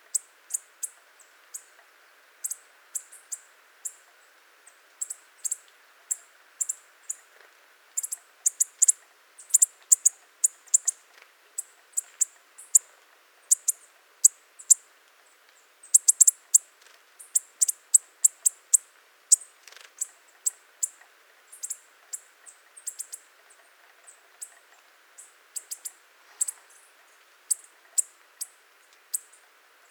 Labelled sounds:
Pardusco (Nephelornis oneilli)
- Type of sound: call